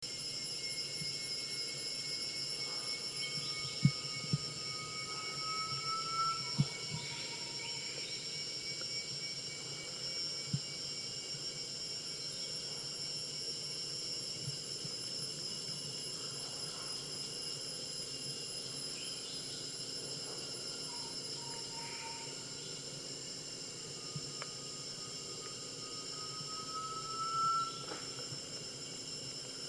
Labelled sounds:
Black-crowned Pitta (Erythropitta ussheri)
- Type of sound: song
- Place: Rainforest Discovery Center, Sepilok, Sabah, Borneo, Malaysia
- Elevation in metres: 20
- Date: 2014-09-16 07:00